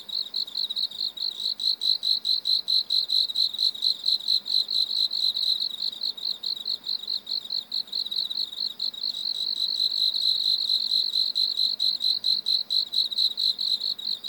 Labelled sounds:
Japanese burrowing cricket (Velarifictorus micado)
- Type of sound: calling song